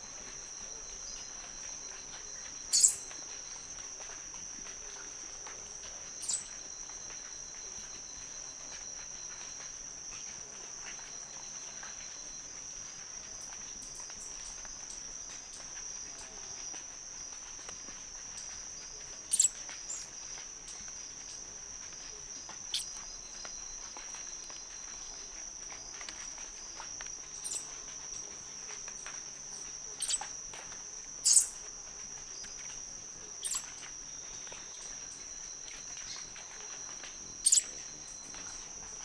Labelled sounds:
Pirre Warbler (Basileuterus ignotus)
- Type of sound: call